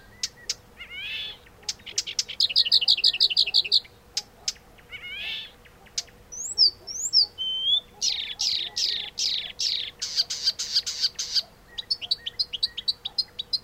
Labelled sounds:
Blyth's Reed Warbler (Acrocephalus dumetorum)
- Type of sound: song